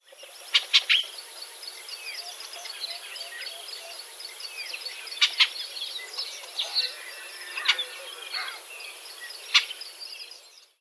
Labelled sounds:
Icterine Warbler (Hippolais icterina)
- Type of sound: call, cattle
- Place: City of Matlosana (near Hartbeesfontein), Southern DC, North West, South Africa
- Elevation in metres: 1500
- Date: 2021-01-08 08:30